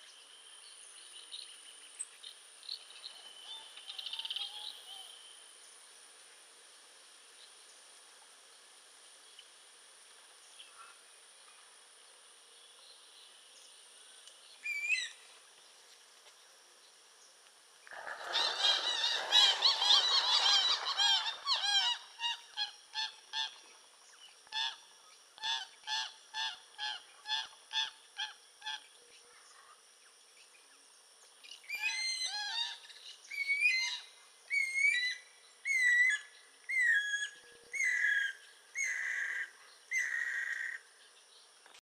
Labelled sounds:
Guira Cuckoo (Guira guira)